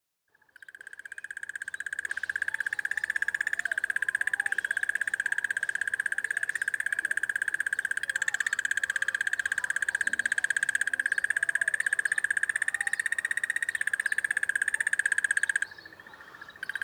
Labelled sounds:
Crested Barbet (Trachyphonus vaillantii)
- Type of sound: song
- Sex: male
- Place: Chisipite, Harare, Zimbabwe
- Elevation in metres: 1500
- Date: 1995-04-03 06:30
- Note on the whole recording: prolonged trilling (some workmen hammering)